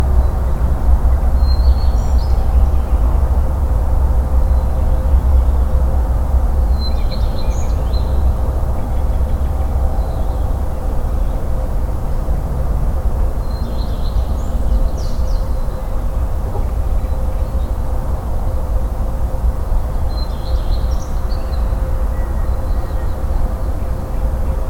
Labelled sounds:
Common Redstart (Phoenicurus phoenicurus)
- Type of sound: song
- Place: Dziki Park Angielski na Gocławiu (near Warszawa), Warszawa, Mazowieckie, Poland
- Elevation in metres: 80
- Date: 2021-05-11 03:00